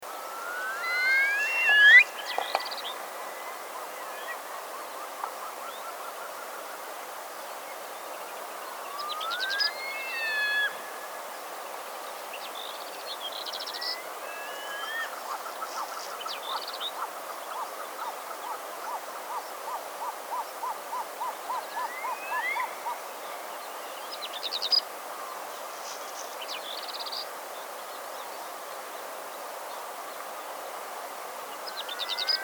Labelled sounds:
Altai Snowcock (Tetraogallus altaicus)
- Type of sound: call, song
- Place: Baga Bogt, Baruunbayan-Ulaan, Övörkhangai, Mongolia
- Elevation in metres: 2650
- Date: 2017-05-27 04:52